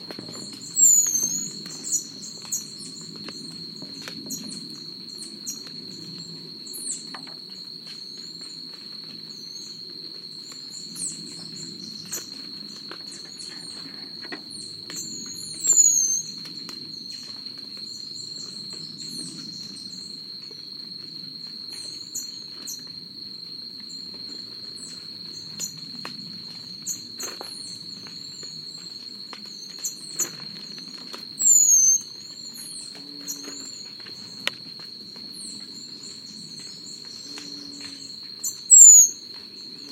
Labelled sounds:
Purplish-mantled Tanager (Iridosornis porphyrocephalus)
- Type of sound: call
- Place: RNA Arrierito Antioqueño, Anorí, Antioquia, Colombia
- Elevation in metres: 1800
- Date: 2017-01-05 12:00